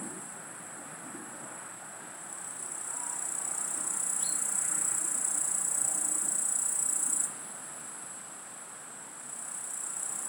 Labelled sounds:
Common Chaffinch (Fringilla coelebs)